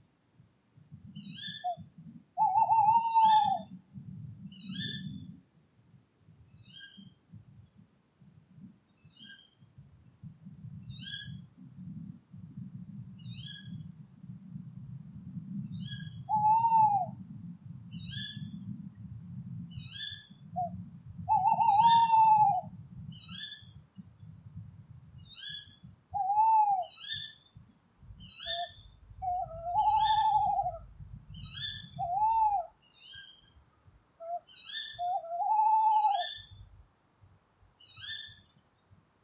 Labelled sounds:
Tawny Owl (Strix aluco)